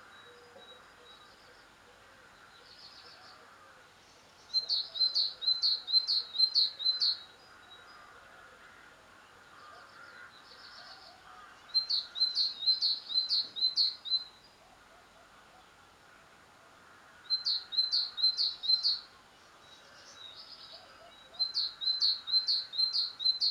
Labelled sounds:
Great Tit (Parus major)
- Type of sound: song